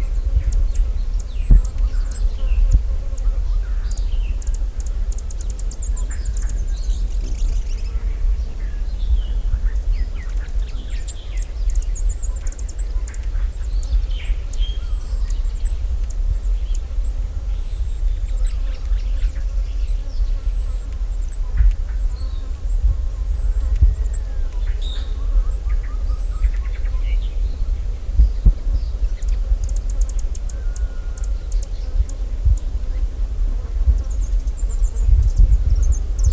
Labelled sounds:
Short-tailed Woodstar (Myrmia micrura)